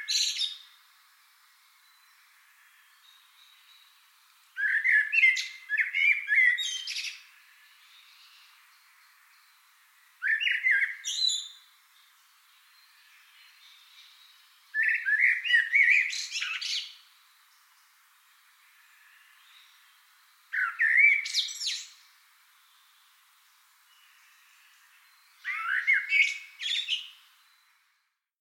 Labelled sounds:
Common Blackbird (Turdus merula)
- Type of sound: song